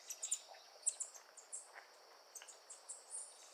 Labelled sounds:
Beryl-spangled Tanager (Tangara nigroviridis)
- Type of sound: call
- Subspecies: cyanescens
- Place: Mindo (near San Carlos), Cantón San Miguel de Los Bancos, Pichincha, Ecuador
- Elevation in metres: 1500
- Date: 2023-09-11 08:00